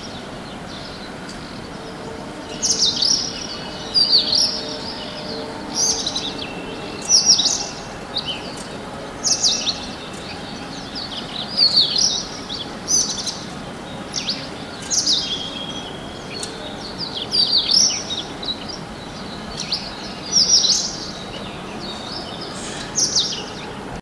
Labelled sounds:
Indian Robin (Copsychus fulicatus)
- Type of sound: song